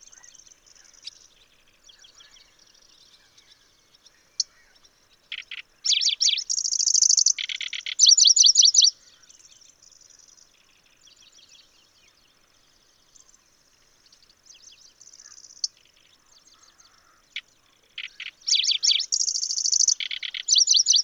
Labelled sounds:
Pallas's Grasshopper Warbler (Helopsaltes certhiola)
- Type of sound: song